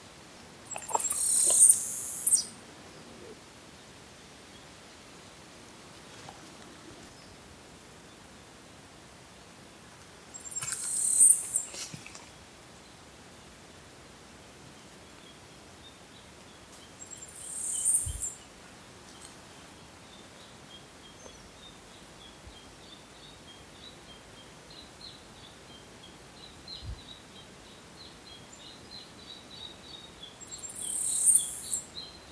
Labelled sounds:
Slaty Finch (Haplospiza rustica)
- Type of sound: song